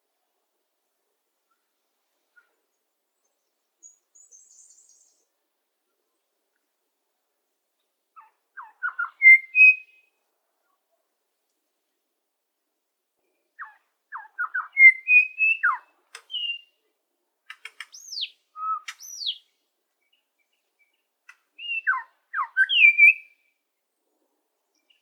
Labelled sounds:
Grey Shrikethrush (Colluricincla harmonica)
- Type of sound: song